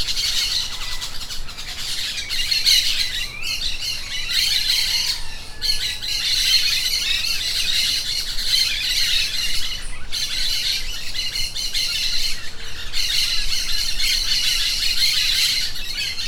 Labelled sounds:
Orange-chinned Parakeet (Brotogeris jugularis)
- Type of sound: song